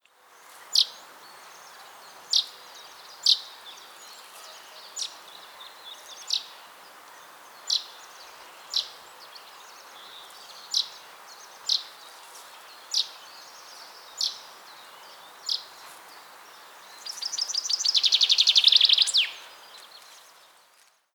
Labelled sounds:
Common Chaffinch (Fringilla coelebs)
- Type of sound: call, song
- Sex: male
- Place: Park Północny (near Tychy), Tychy, śląskie, Poland
- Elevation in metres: 260
- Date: 2019-04-03 11:00
- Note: City park, high pass filter 1600 Hz, ZOOM H1n